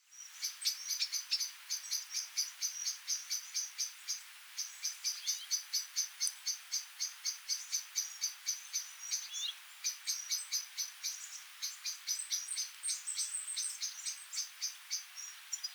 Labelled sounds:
Common Blackbird (Turdus merula)
- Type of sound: alarm call
- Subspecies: merula
- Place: Malvern, Worcestershire, England, United Kingdom
- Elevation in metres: 60
- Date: 2021-12-26 15:30
- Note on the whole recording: 1-2 birds warning for unknown reason (predator?)